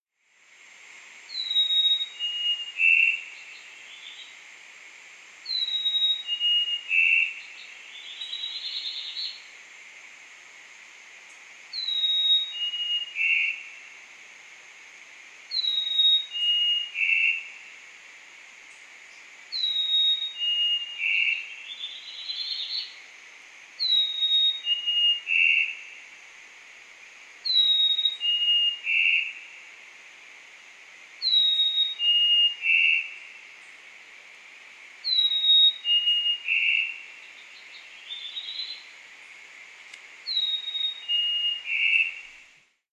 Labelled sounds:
Chestnut-breasted Wren (Cyphorhinus thoracicus)
- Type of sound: song
- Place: San Pedro area, Cuzco, Peru
- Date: 2009-07-30 09:00
- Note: ID certainty 100%. (Archiv. tape 547 side A track 4 seq. A)